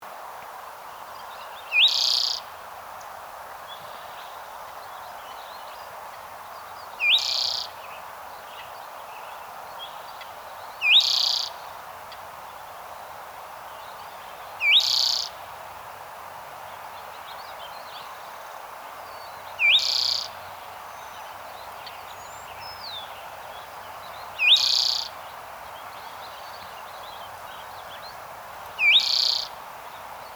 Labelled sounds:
Spotted Towhee (Pipilo maculatus)
- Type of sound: song
- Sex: male
- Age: adult
- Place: Davis Creek Regional Park, Washoe County, Nevada, United States
- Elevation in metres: 1600
- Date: 2020-06-30 10:30
- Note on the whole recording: about 15m away near a pond surrounded by willow thickets adjacent to montane shrubland and Jeffrey pine forest